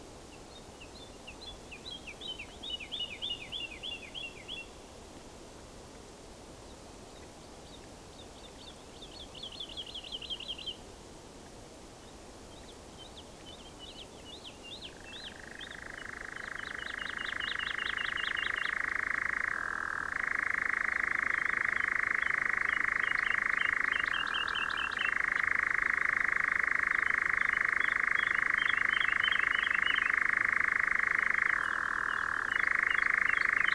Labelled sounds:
European Nightjar (Caprimulgus europaeus)
- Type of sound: song